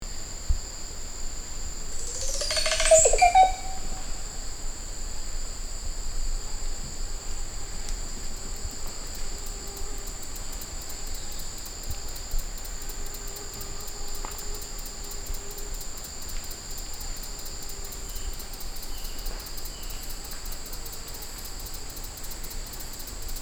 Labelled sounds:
Green Oropendola (Psarocolius viridis)
- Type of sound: song
- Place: Yasuní Research Station, Parque Nacional Yasuní, Orellana, Ecuador
- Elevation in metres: 280
- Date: 2008-01-08 10:54